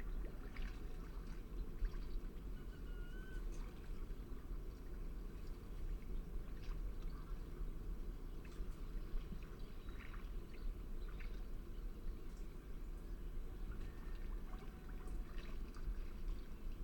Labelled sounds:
Greylag Goose (Anser anser)